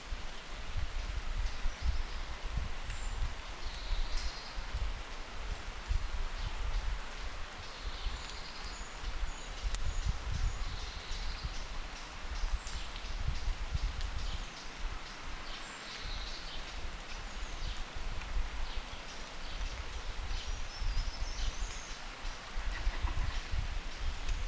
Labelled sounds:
Short-toed Treecreeper (Certhia brachydactyla)
- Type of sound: song